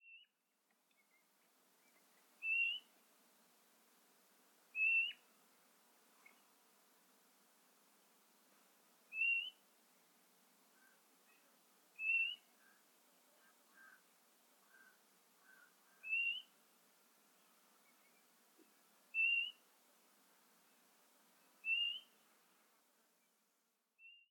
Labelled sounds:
Ant-eating Chat (Myrmecocichla formicivora)
- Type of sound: call, imitation
- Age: adult
- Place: City of Matlosana (near Klerksdorp), Southern DC, North West, South Africa
- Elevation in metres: 1400
- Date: 2022-03-25 09:30
- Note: Calling from farm fence